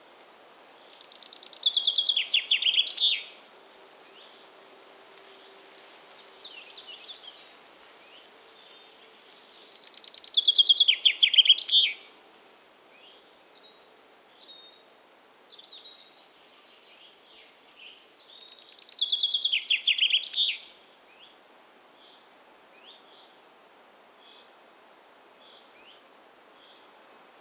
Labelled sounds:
Common Chaffinch (Fringilla coelebs)
- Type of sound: song